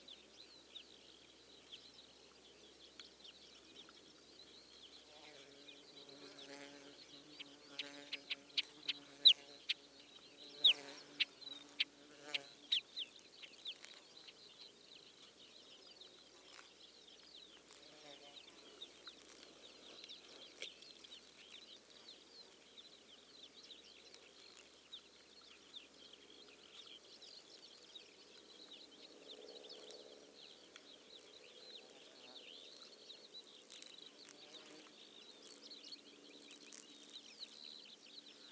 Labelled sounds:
Isabelline Wheatear (Oenanthe isabellina)